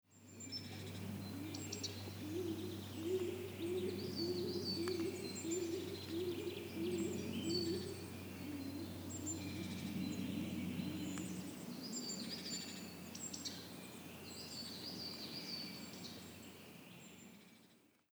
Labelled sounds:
Stock Dove (Columba oenas)
- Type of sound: song
- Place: Naturpark Stromberg-Heuchelberg, Baden-Württemberg, Germany
- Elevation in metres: 360
- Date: 2016-03-21
- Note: Deciduous forest. Late morning